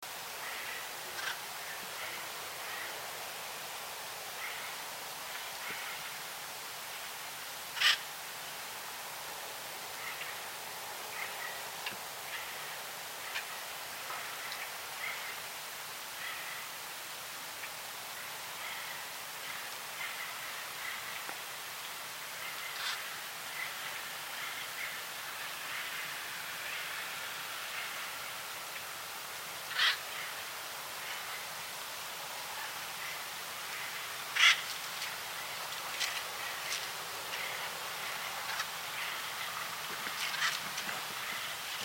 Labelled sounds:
Acorn Woodpecker (Melanerpes formicivorus)
- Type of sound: call
- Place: William Finley NWR Headquarters, Benton County, Oregon, United States
- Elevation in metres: 100
- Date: 2018-12-30 16:32